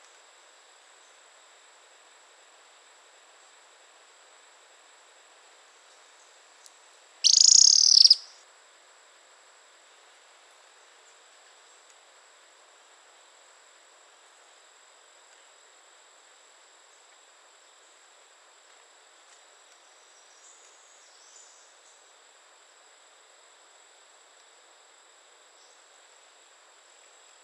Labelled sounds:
Ecuadorian Tyrannulet (Phylloscartes gualaquizae)
- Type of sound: song